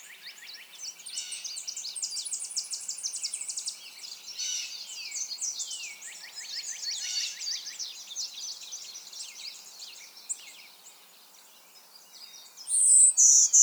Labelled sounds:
Golden-winged Warbler (Vermivora chrysoptera)
- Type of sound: song